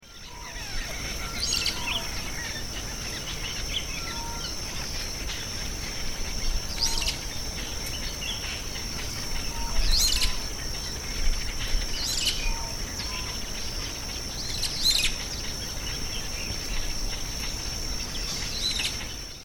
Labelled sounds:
Rüppell's Starling (Lamprotornis purpuroptera)
- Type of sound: call
- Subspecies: purpuroptera
- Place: Réserve de la Rusizi, Burundi
- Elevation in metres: 770
- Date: 2011-02-05 09:10